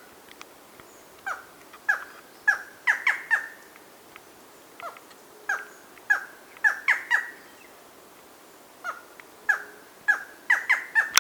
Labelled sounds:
Barred Forest Falcon (Micrastur ruficollis)
- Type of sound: song